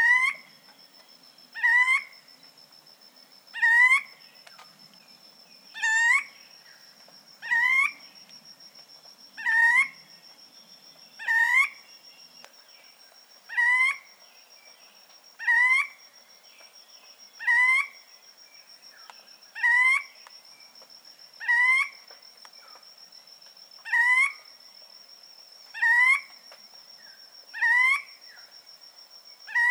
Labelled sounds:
Ruddy Foliage-gleaner (Clibanornis rubiginosus)
- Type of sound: song